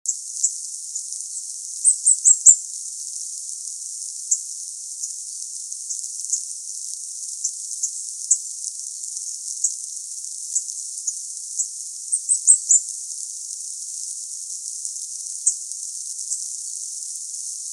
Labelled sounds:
Orange-bellied Flowerpecker (Dicaeum trigonostigma)
- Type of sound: call
- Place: Pulau Ubin, Singapore
- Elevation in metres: 0
- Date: 2022-09-09 13:00